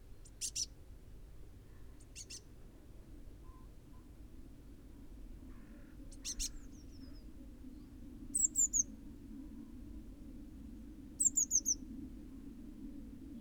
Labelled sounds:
Eurasian Blue Tit (Cyanistes caeruleus)
- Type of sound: call